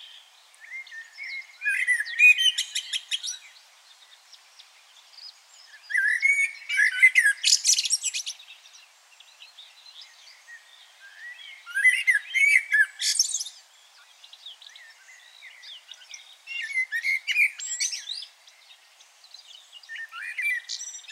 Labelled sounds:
Common Blackbird (Turdus merula)
- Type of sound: song